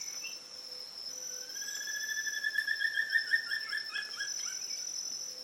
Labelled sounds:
Buff-throated Woodcreeper (Xiphorhynchus guttatus)
- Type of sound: song
- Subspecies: guttatoides
- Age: adult
- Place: Porto Franco, Maranhão Ecopousada Brasil, Brazil
- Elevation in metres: 280
- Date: 2022-12-02 6:34
- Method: in the hand